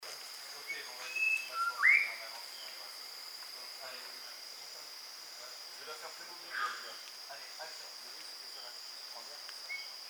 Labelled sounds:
Rusty Whistler (Pachycephala hyperythra)
- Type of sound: song
- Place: Tanah Rubu, Manokwari Regency, West Papua, Indonesia
- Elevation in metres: 1700
- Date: 2018-11-28 10:18